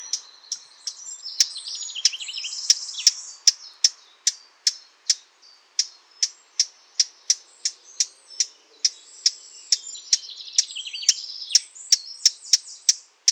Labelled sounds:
Eurasian Blackcap (Sylvia atricapilla)
- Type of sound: "tak", call
- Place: Gif-sur-Yvette, Essonne, Île-de-France, France
- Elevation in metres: 60
- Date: 2020-05-21 09:00